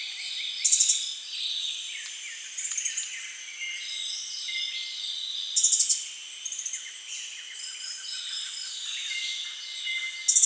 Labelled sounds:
Asian Brown Flycatcher (Muscicapa dauurica)
- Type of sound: call
- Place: Central Catchment Nature Reserve, Singapore
- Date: 2021-02-12 08:22
- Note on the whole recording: Two birds calling, one sounding more agitated than the other. Presumably a territorial dispute. A Dark-sided Flycatcher was also in the same tree but not heard